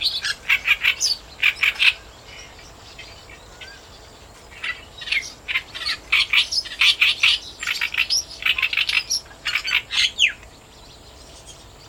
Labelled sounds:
Oriental Reed Warbler (Acrocephalus orientalis)
- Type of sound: song